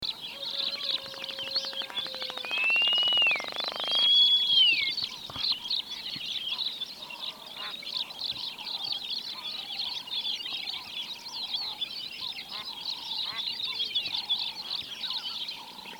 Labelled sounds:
Cape Clapper Lark (Mirafra apiata)
- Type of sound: song
- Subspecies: marjoriae
- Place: Aloe Canyons area, Swellendam Local Municipality, Overberg District Municipality, Western Cape, South Africa
- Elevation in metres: 90
- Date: 2019-11-19 05:01